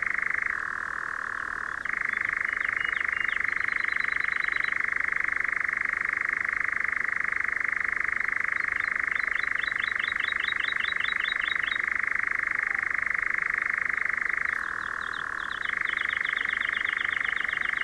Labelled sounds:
European Nightjar (Caprimulgus europaeus)
- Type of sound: song